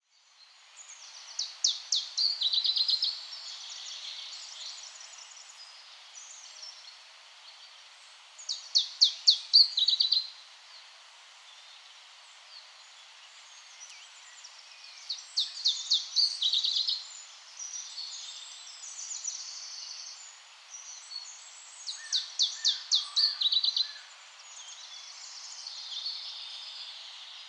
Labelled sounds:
Iberian Chiffchaff (Phylloscopus ibericus)
- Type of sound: song
- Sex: male
- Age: adult
- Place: Sisalde, Ames, A Coruña, Galicia, Spain
- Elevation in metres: 30
- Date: 2024-03-15 16:00
- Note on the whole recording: SNR (52 dB). This male was singing continuously during more than an hour on a same willow in the river bank